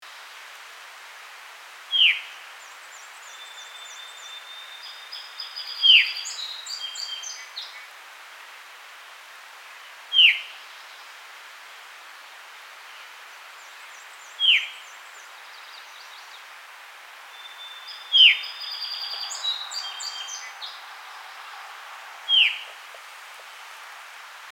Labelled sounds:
Veery (Catharus fuscescens)
- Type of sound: call
- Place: Gooseberry Falls State Park, Lake, Minnesota, United States
- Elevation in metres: 220
- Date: 2013-06-16 05:36
- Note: Agitated calls from a bird along the trail. Quite a lot of wind and traffic noise from nearby highway. High-pass filter below 1.5kHz. Recorded with Olympus LS-10S and Senneheiser ME66